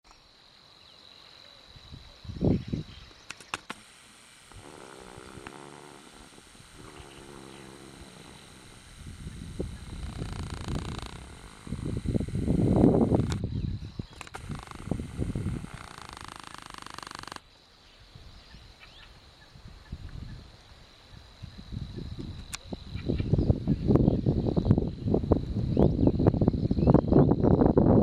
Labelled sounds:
Savi's Warbler (Locustella luscinioides)
- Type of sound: song
- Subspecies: luscinioides
- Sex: male
- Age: adult
- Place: Toky, Pidvolochys'kyi district, Ternopil's'ka oblast, Ukraine
- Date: 2021-05-02 19:24